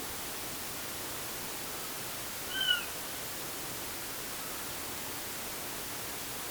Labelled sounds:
Eurasian Scops Owl (Otus scops)
- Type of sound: call
- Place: Cuenca Alta del Manzanares (near Soto del Real), Madrid, Comunidad de Madrid, Spain
- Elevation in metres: 950
- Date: 2022-04-11 02:30
- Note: Grabación realizada durante la noche ( NocMig) En urbanización con zonas ajardinadas y colindante con pastizales en localidad aledaña a la Sierra de Guadarrama. No se alteró el audio de forma significativa Grabadora usada: Zoom H4n. Llamada de autillo "tipo mochuelo"